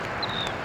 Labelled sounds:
Dunlin (Calidris alpina)
- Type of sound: nocturnal flight call
- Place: Cost ar Reun, Ouessant, Finistère, Bretagne, France
- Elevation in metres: 20
- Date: 2019-09-22 02:00